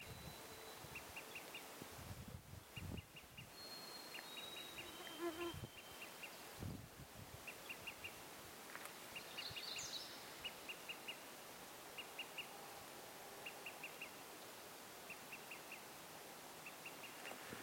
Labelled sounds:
Olive-sided Flycatcher (Contopus cooperi)
- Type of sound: call
- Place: Nipissing, Unorganized, South Part, Nipissing District, Ontario, Canada
- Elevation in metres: 500
- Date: 2015-07-16 09:30
- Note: Calling from Spruce Bog at N end of Dizzy Lake. There were actually two birds here because at one point one started singing three beers song as this one was `pip-pip-pipìng